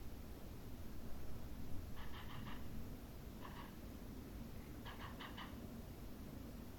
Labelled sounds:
Common Moorhen (Gallinula chloropus)
- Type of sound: call, nocturnal flight call
- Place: Region Hannover (near Uetze), Niedersachsen, Germany
- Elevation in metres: 60
- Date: 2021-04-16 03:50